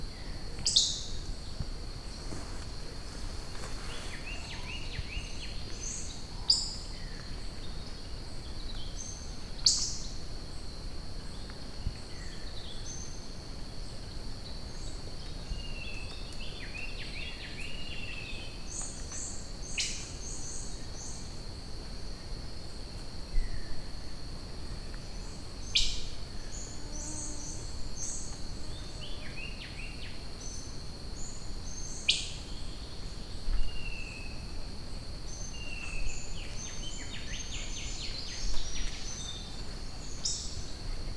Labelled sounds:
Spotted Jewel-babbler (Ptilorrhoa leucosticta)
- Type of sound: call
- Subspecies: leucosticta
- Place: Arfak Mountains, Vogelkop, Papua, Indonesia
- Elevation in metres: 1800
- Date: 2017-09-27 10:00